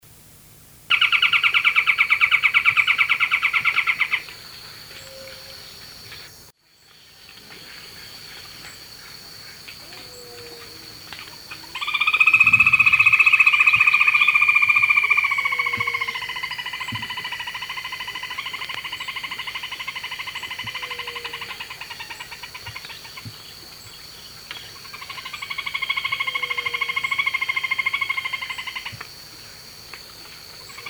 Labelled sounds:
Black-banded Crake (Laterallus fasciatus)
- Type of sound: song
- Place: Sucumbíos: 'Sacha Lodge', n bank Río Napo, Ecuador
- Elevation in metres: 230
- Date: 1995-01-10 08:20